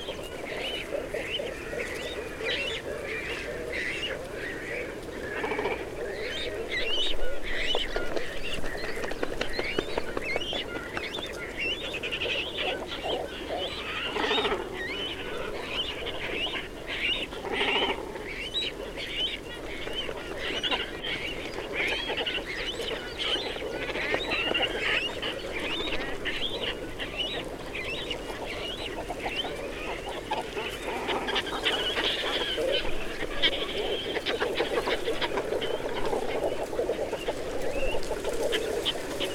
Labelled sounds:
Great Cormorant (Phalacrocorax carbo)